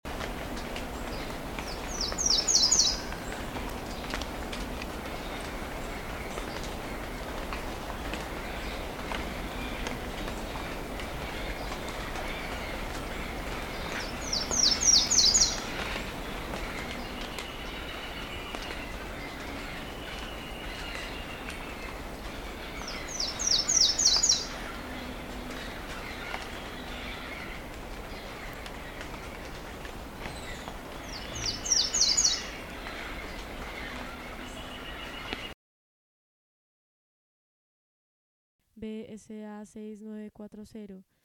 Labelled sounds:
Slate-throated Whitestart (Myioborus miniatus)